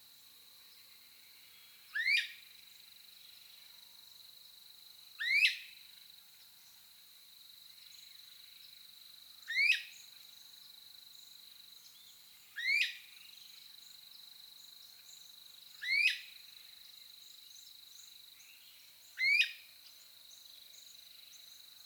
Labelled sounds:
Great Crested Flycatcher (Myiarchus crinitus)
- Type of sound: call